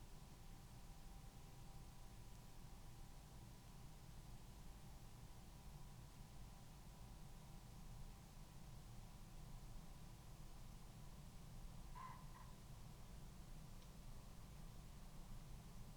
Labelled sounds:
Tawny Owl (Strix aluco)